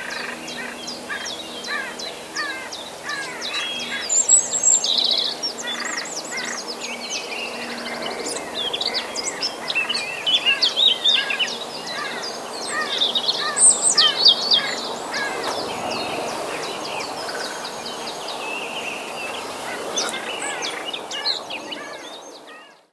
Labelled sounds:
Eurasian Jay (Garrulus glandarius)
- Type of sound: call